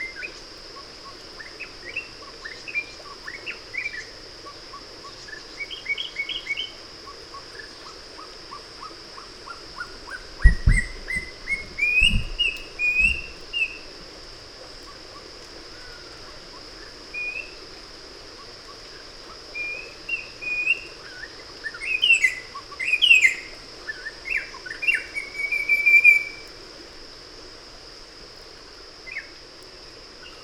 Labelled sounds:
White-browed Robin-Chat (Cossypha heuglini)
- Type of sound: song